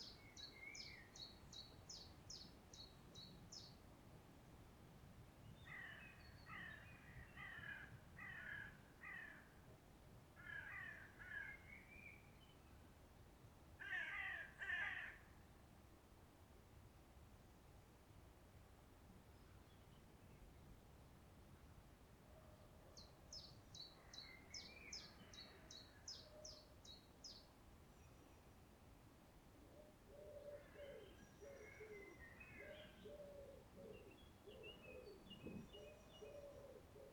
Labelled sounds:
Common Chiffchaff (Phylloscopus collybita)